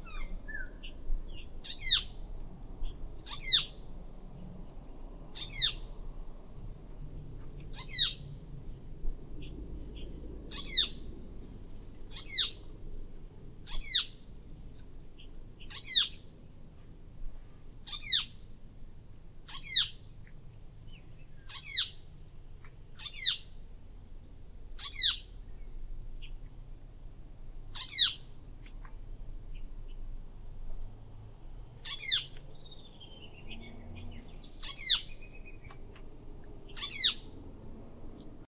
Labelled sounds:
Blue-capped Ifrit (Ifrita kowaldi)
- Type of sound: call